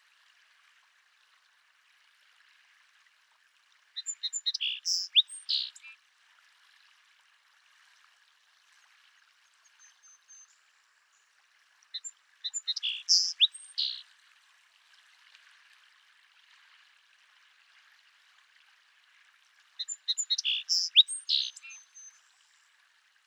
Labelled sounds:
Song Sparrow (Melospiza melodia)
- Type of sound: song